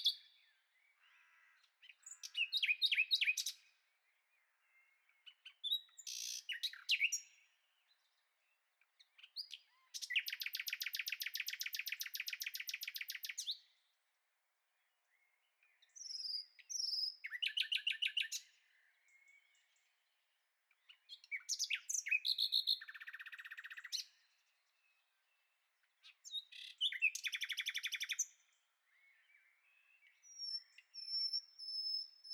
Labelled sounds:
Common Nightingale (Luscinia megarhynchos)
- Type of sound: song